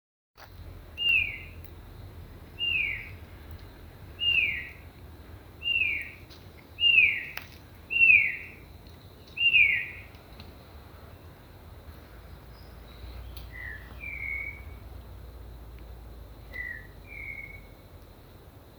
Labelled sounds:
White-chested Alethe (Chamaetylas fuelleborni)
- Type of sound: call
- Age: adult
- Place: Amani, Muheza, Tanga Region, Tanzania
- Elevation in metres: 700
- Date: 2021-08-13 07:30
- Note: The bird was call inside the primary forest